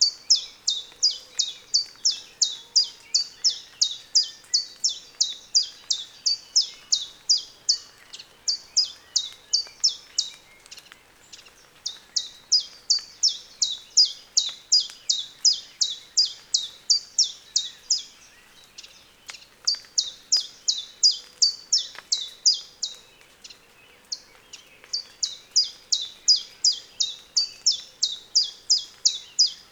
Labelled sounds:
Common Chiffchaff (Phylloscopus collybita)